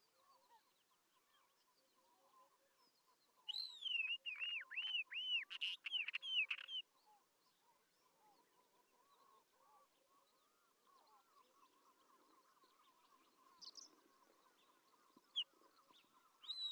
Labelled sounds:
Isabelline Wheatear (Oenanthe isabellina)
- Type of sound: song